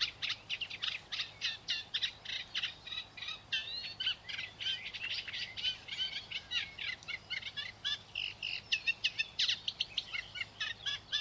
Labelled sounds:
Eurasian Reed Warbler (Acrocephalus scirpaceus)
- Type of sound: song